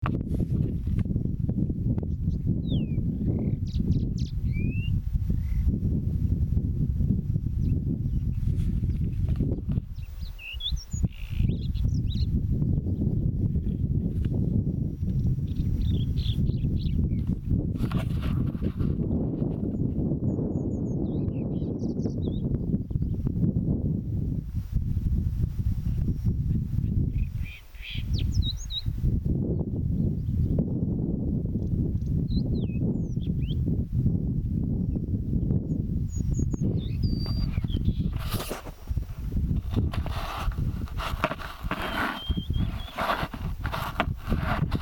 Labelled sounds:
Sabota Lark (Calendulauda sabota)
- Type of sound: call
- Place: Koegrabie rd, near hill, Groblershoop, Northern Cape, South Africa
- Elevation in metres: 900
- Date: 2019-02-20 11:00